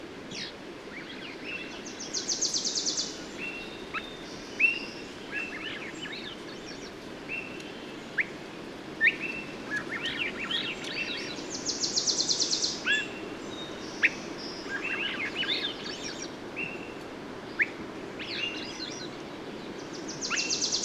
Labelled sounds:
Swainson's Thrush (Catharus ustulatus)
- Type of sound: call, flight call, song
- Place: Olympia, Thurston County, Washington, United States
- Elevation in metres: 40
- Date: 2014-06-16 18:36
- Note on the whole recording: 5 very active birds feeding on a fruiting Red Elderberry